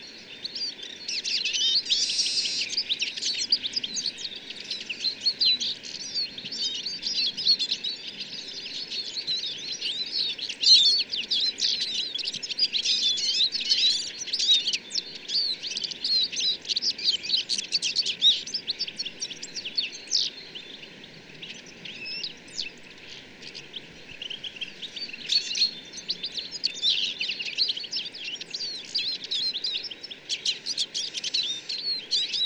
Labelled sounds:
Eurasian Siskin (Spinus spinus)
- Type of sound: song